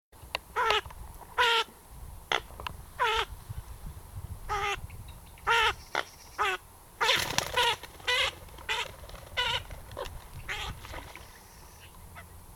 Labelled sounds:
Cinnamon Teal (Spatula cyanoptera)
- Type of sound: alarm call, call
- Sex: female
- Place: Catnip Reservoir, Washoe County, Nevada, United States
- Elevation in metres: 1800
- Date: 2019-06-22 07:00
- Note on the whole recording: Foraging with about 10-11chicks and flushed from a cattail marsh near shore of small lake as I walked by. Clearly agitated by my presence and trying to herd chicks away from me